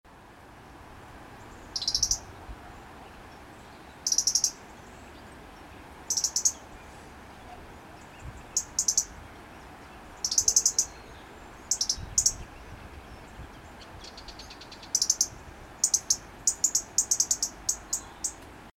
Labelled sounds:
European Robin (Erithacus rubecula)
- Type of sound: call
- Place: Vila Pouca de Aguiar, Vila Real, Portugal
- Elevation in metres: 650
- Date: 2016-10-03 10:00